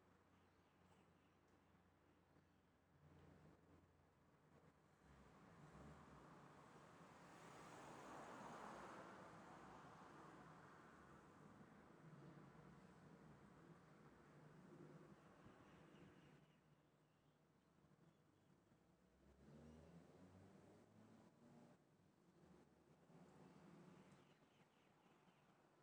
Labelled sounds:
Common Myna (Acridotheres tristis)
- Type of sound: song